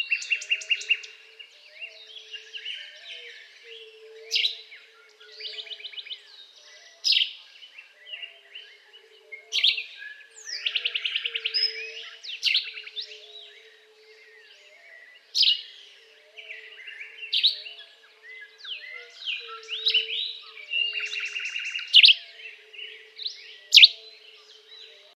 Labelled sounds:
Yellow-green Vireo (Vireo flavoviridis)
- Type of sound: song